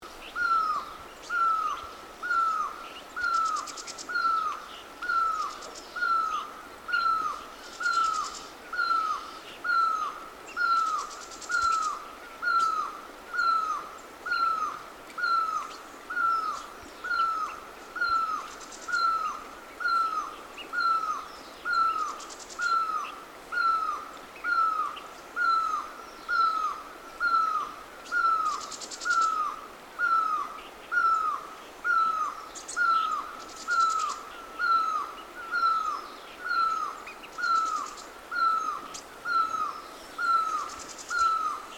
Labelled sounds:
Great Barbet (Psilopogon virens)
- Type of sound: song
- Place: Lama Camp, Arunachal Pradesh, India
- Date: 2009-02-13